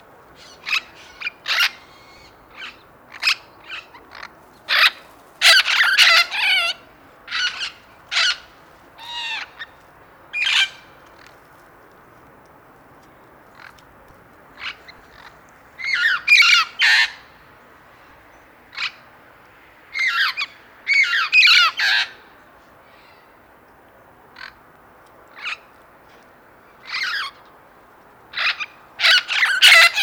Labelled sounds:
Lilac-crowned Amazon (Amazona finschi)
- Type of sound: call